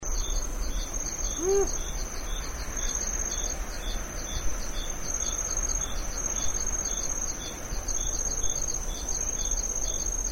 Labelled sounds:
Stygian Owl (Asio stygius)
- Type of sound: call
- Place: Playa Larga, Cuba
- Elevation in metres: 10
- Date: 2005-01-14 22:45